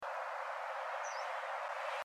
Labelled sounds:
Yellow-browed Warbler (Phylloscopus inornatus)
- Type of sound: call
- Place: Jastarnia, Puck County, Pomeranian Voivodeship, Poland
- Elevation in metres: 0
- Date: 2014-09-25 11:30
- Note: Bird gave one call every 30 minutes